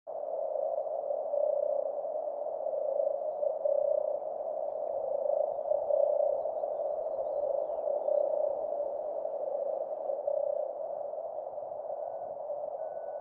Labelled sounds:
European Turtle Dove (Streptopelia turtur)
- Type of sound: song
- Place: loma del acebuchal, sevilla, andalucía, Spain
- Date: 2015-05-23